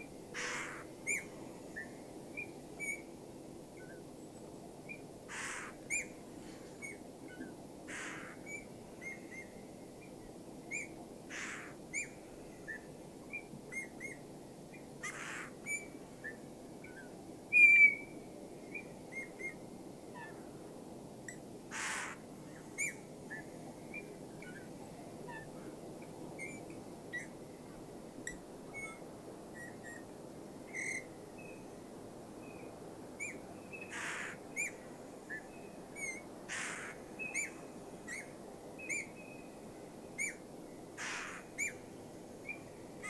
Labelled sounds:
Eurasian Bullfinch (Pyrrhula pyrrhula)
- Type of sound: song